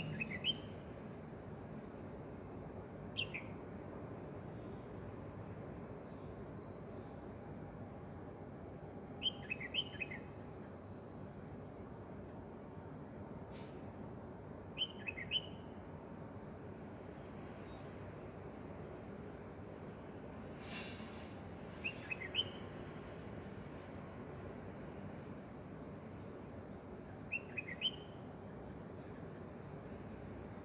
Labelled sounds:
Red-whiskered Bulbul (Pycnonotus jocosus)
- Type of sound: song